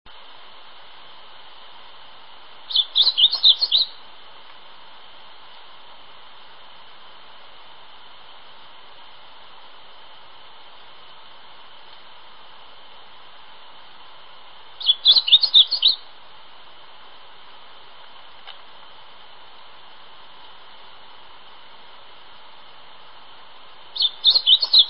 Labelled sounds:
Blackish-blue Seedeater (Amaurospiza moesta)
- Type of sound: song
- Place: Lebon Régis, Santa Catarina, Brazil
- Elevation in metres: 1000
- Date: 2005-09-07 10:25